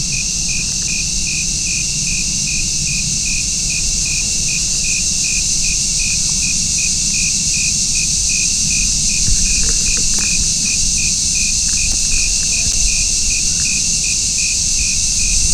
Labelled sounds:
Snowy tree cricket (Oecanthus fultoni)
- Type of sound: calling song
- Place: Croton Point Park, Croton-on-Hudson, Westchester County, New York, United States
- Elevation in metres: 30
- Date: 2023-08-29 19:50